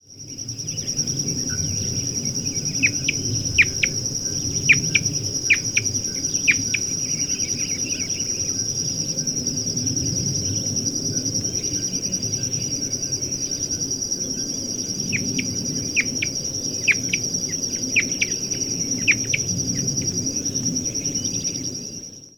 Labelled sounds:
Marsh Antwren (Formicivora acutirostris)
- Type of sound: song
- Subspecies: paludicola
- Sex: male
- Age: adult
- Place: Estrada dos Mirandas, Salesópolis, São Paulo, Brazil
- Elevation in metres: 850
- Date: 2019-12-18 12:30